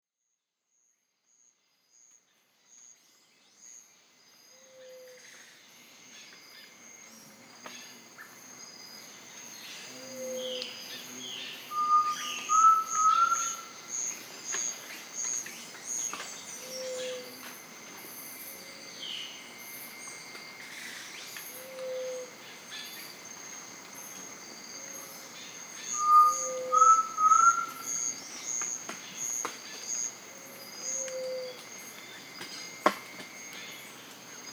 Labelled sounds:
Undulated Tinamou (Crypturellus undulatus)
- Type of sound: song
- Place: Orellana: Right (s) bank of Río Napo at Pompeya, Ecuador
- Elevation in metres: 260
- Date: 2007-08-27 10:30
- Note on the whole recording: Recorded with a SASS device as a stereo soundscape